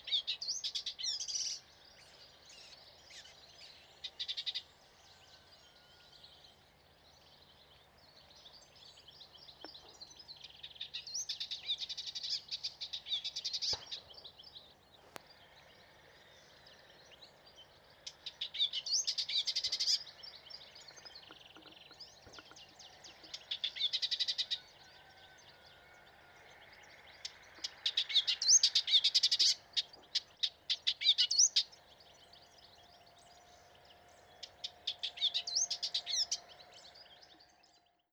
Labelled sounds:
Western Olivaceous Warbler (Iduna opaca)
- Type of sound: song